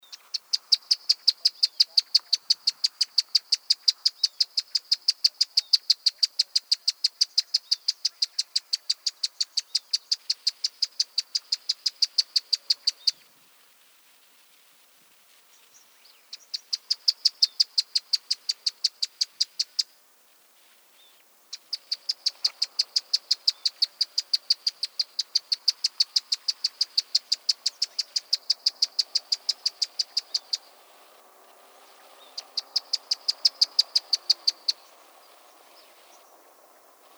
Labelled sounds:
Bolivian Earthcreeper (Tarphonomus harterti)
- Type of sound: song?
- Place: Middle Cerro Tunari, Cochabamba dept., Bolivia
- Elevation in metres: 3350
- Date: 2007-07-08 09:10
- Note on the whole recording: Response to playback from a bird (same as in XC96634) perched about 2m up in short arid brush at edge of gully. Playback was from Samaipata area. This appears to be the highest elevation known for the species